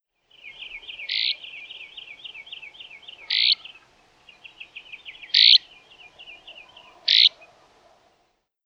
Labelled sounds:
Broad-billed Sandpiper (Calidris falcinellus)
- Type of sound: flight call
- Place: Övre Soppero, Kiruna Municipality, Norrbottens län, Sweden
- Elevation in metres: 380
- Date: 2021-06-02 04:00